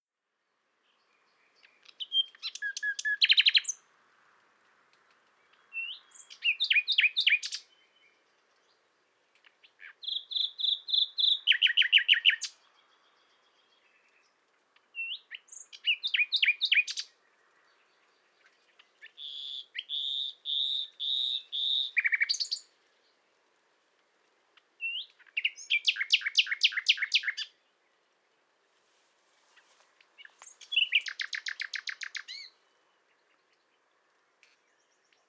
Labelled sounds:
Common Nightingale (Luscinia megarhynchos)
- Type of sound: song
- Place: De Cocksdorp, Texel, North Holland, Netherlands
- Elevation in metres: 0
- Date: 2021-05-25 22:14